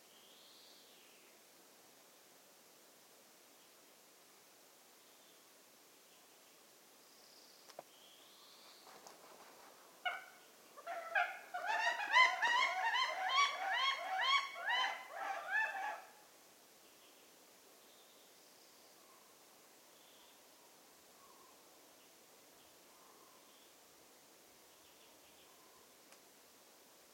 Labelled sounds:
Northern Goshawk (Accipiter gentilis)
- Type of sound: call